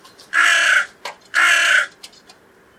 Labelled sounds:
Hooded Crow (Corvus cornix)
- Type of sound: call
- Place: Berlin-Kreuzberg, Germany
- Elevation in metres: 40
- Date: 2022-08-29 07:39